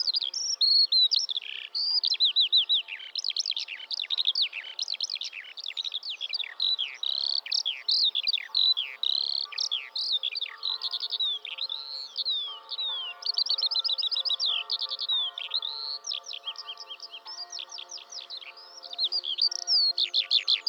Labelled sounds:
Eurasian Skylark (Alauda arvensis)
- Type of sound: song